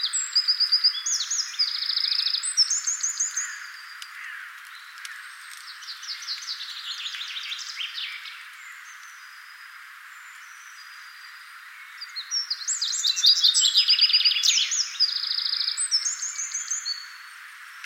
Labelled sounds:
Eurasian Wren (Troglodytes troglodytes)
- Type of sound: song